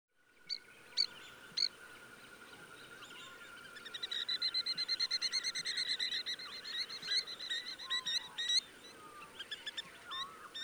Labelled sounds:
Grey Pratincole (Glareola cinerea)
- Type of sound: parades et poursuites
- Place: Sanaga-Maritime, Littoral Region, Cameroon
- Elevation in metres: 20
- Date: 2005-02-20 10:00